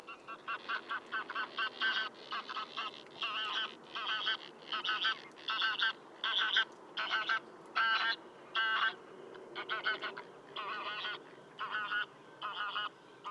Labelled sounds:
Greylag Goose (Anser anser)
- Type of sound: flight call
- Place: Stöcke, Umeå, Västerbottens län, Sweden
- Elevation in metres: 40
- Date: 2018-04-19 21:00